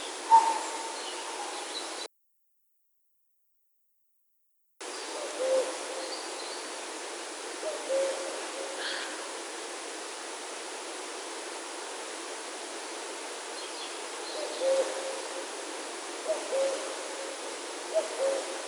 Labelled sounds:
Common Cuckoo (Cuculus canorus)
- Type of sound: song